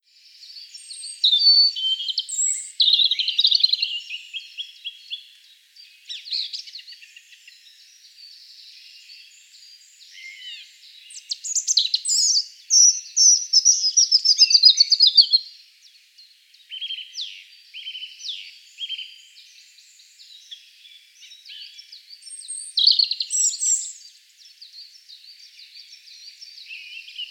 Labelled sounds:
European Robin (Erithacus rubecula)
- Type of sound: song
- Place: Germany Riesewohld, Dithmarschen, Schleswig-Holstein, Germany
- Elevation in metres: 30
- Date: 2008-04-12